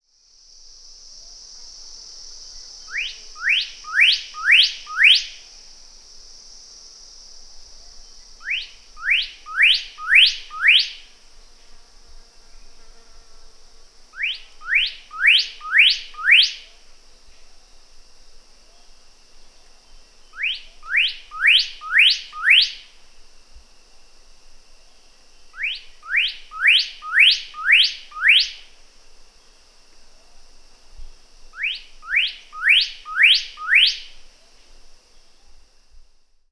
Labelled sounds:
Olive Whistler (Pachycephala olivacea)
- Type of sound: song
- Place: Lamington National Park (near O'reilly), Queensland, Australia
- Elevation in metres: 900
- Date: 2012-12-20 10:00